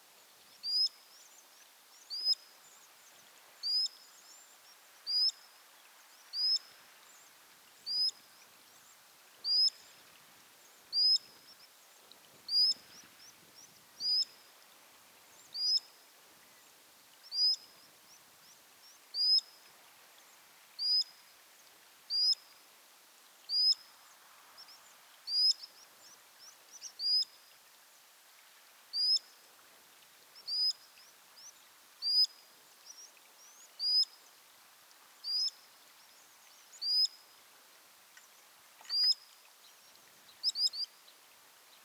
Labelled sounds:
Common Sandpiper (Actitis hypoleucos)
- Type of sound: alarm call, call
- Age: adult, juvenile
- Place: Tarbet, Highland Council, Scotland, United Kingdom
- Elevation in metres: 10
- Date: 2023-07-04
- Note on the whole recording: SNR 36dB (ISO/ITU) High-pass filter (1,5kHz/12dB) Alarm/contact call from an adult while the juveniles are foraging